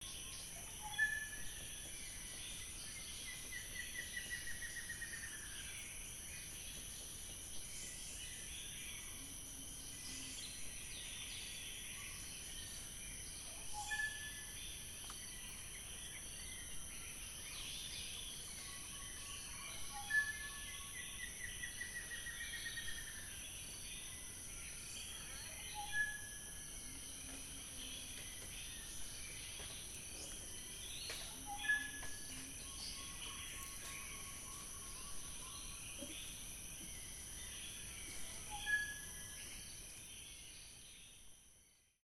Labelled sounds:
Malayan Black Magpie (Platysmurus leucopterus)
- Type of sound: song
- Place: Taman Negara, Pahang, Malaysia
- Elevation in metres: 105
- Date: 2010-02-12 08:37